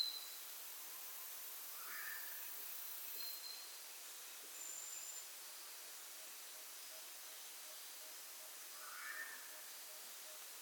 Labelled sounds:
Tawny-bellied Screech Owl (Megascops watsonii)
- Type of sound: song